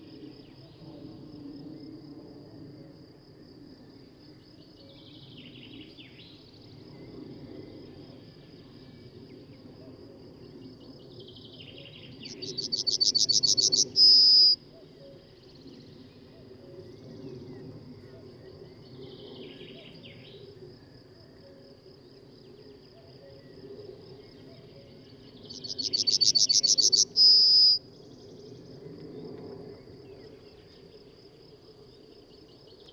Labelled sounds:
Yellowhammer (Emberiza citrinella)
- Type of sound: song